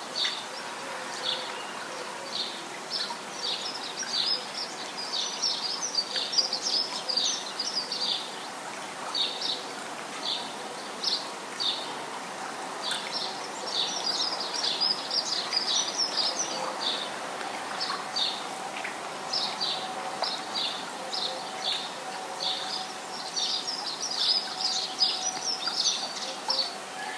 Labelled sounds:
Dunnock (Prunella modularis)
- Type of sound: song